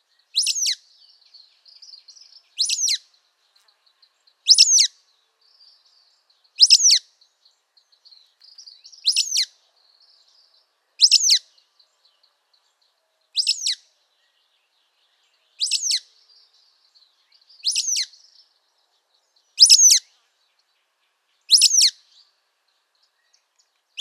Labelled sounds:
Sulphur-bellied Flycatcher (Myiodynastes luteiventris)
- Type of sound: call